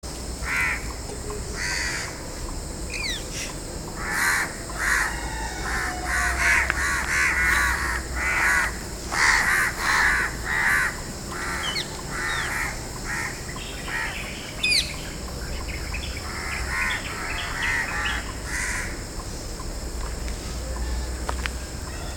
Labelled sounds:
House Crow (Corvus splendens)
- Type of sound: call
- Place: Bardez (near Calangute), North Goa, Goa, India
- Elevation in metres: 10
- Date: 2013-11-30 05:30